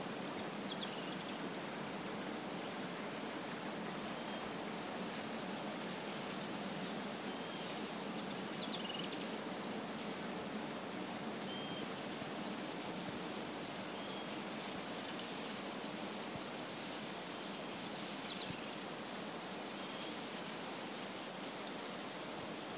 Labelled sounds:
Yellow-browed Sparrow (Ammodramus aurifrons)
- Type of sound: song